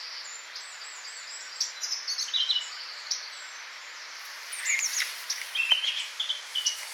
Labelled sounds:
Myrtle Warbler (Setophaga coronata)
- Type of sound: call
- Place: Waterside Road (near Kilwinning), North Ayrshire Council, Scotland, United Kingdom
- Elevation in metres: 20
- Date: 2024-02-23 08:30
- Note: Calls of vagrant bird